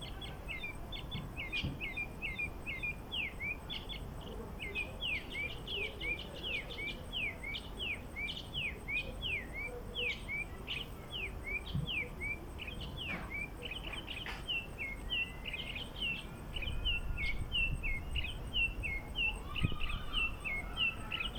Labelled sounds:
African Thrush (Turdus pelios)
- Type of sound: song